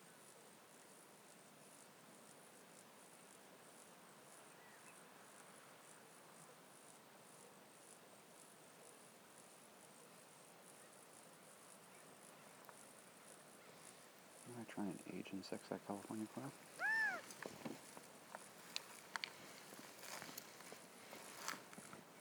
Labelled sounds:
California Quail (Callipepla californica)